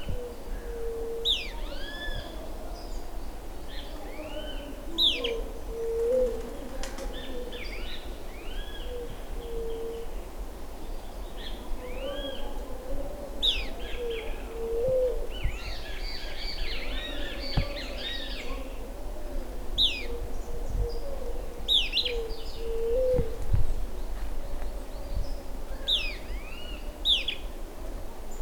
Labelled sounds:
Euler's Flycatcher (Lathrotriccus euleri)